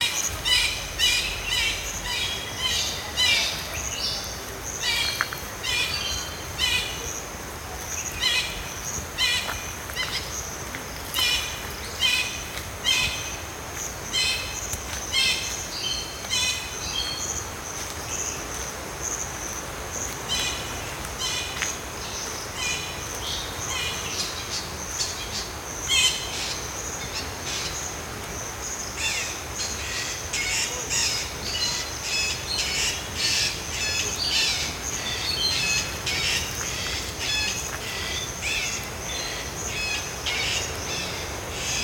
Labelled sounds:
Long-tailed Parakeet (Psittacula longicauda)
- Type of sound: call, flight call
- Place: South Andaman, Andaman and Nicobar Islands, India
- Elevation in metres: 10
- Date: 2019-08-14 10:30